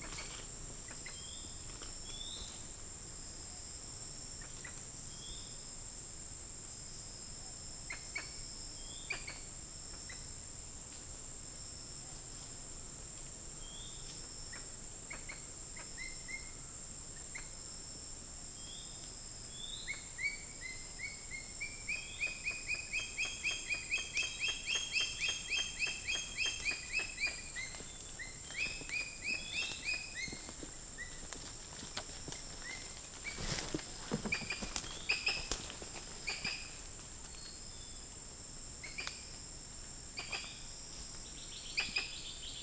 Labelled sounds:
Bat Hawk (Macheiramphus alcinus)
- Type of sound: call, song
- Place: Kecamatan Sarolangun, Kabupaten Sarolangun, Jambi, Indonesia
- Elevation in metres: 50
- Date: 2015-04-28 08:00
- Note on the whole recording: recorded by SM2+ Song meter with SMX-II microphone, seen by Irfan Fitriawan